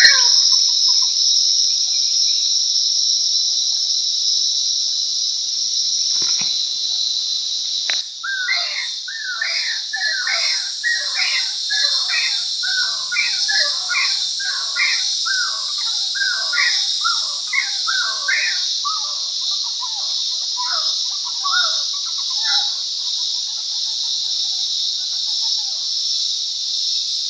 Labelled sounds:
Pale-vented Bush-hen (Amaurornis moluccana)
- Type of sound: call